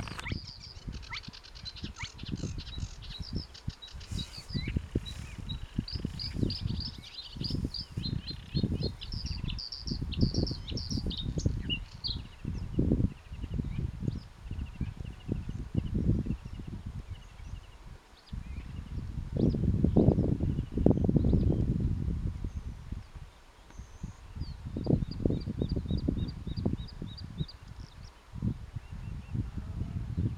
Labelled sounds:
Bluethroat (Luscinia svecica)
- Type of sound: song